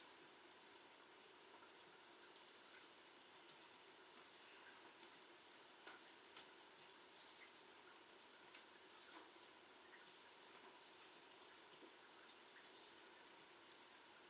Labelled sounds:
Goldcrest (Regulus regulus)
- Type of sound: call